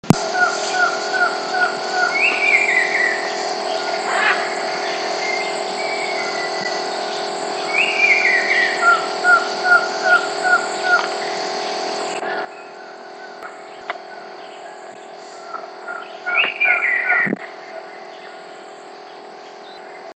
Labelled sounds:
White-shouldered Antshrike (Thamnophilus aethiops)
- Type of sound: song
- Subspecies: aethiops
- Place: Loreto, Loreto, Peru
- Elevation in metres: 190
- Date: 2007-12-28 08:30
- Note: Se grabó a la especie sin el uso de play back. En un bosque sobre tierra firme en las faldas de una colina, acompañando a una algunas aves de sotobosque como Saltator grossus. Se lo observó de manera breve, se desplazaban en pareja forrajeando a media altura, el macho fue obsevado claramente, al parecer eran individuos maduros